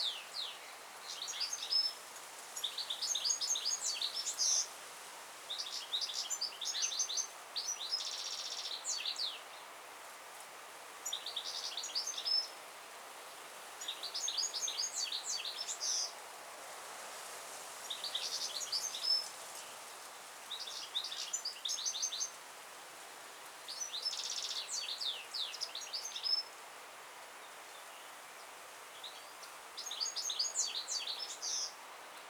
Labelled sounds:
European Goldfinch (Carduelis carduelis)